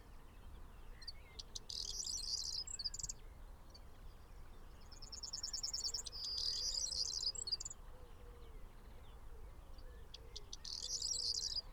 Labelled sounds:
Corn Bunting (Emberiza calandra)
- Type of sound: song